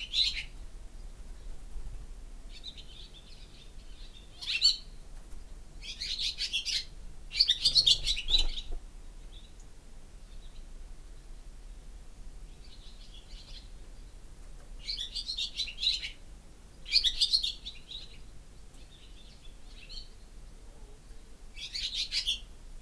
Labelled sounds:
Barn Swallow (Hirundo rustica)
- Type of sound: call